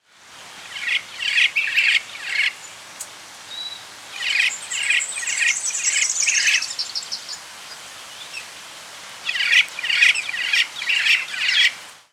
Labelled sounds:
Black-faced Cuckooshrike (Coracina novaehollandiae)
- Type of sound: song
- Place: Cecil Hoskins Nature Reserve, Bowral, New South Wales, Australia
- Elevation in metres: 650
- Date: 2015-10-09 13:30